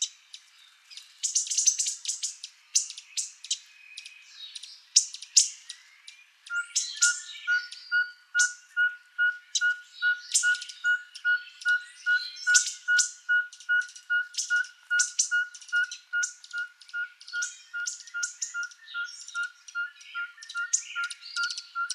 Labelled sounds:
Colima Pygmy Owl (Glaucidium palmarum)
- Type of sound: song